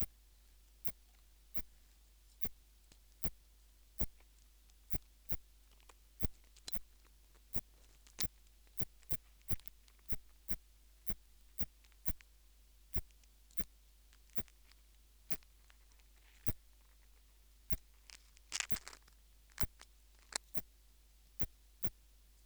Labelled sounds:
Sickle-bearing Bush-cricket (Phaneroptera falcata)